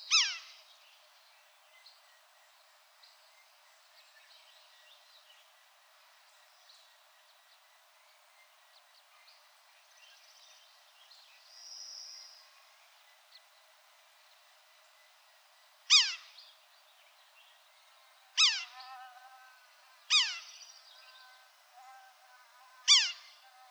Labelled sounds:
Red-naped Sapsucker (Sphyrapicus nuchalis)
- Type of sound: call